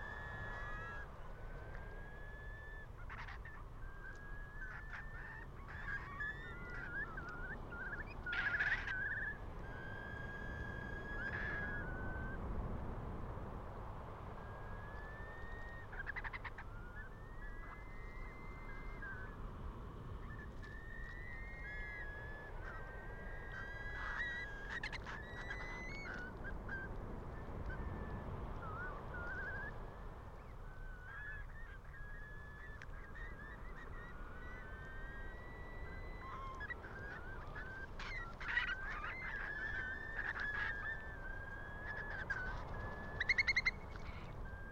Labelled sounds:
Eurasian Whimbrel (Numenius phaeopus)
- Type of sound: call